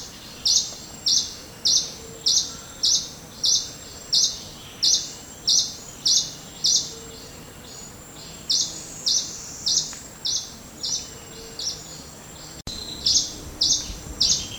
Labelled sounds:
Long-billed Hermit (Phaethornis longirostris)
- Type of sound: song